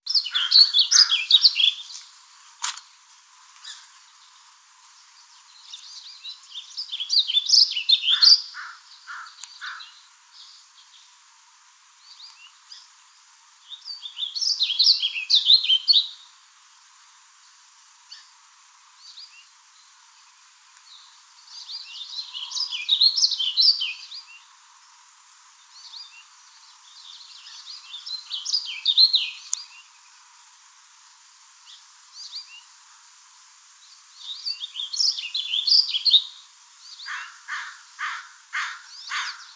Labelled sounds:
Warbling Vireo (Vireo gilvus)
- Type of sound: song
- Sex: male
- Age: adult
- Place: Johnson Log Pond, Coquille, Coos County, Oregon, United States
- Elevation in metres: 10
- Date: 2021-06-28 10:43